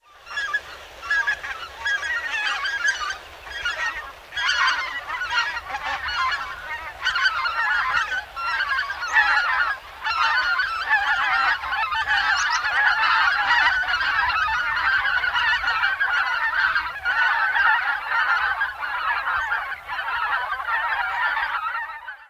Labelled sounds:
Greater White-fronted Goose (Anser albifrons)
- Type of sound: flight call
- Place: Matsalu, Lihula Parish, Lääne County, Estonia
- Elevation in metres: 20
- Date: 2008-05-01 06:00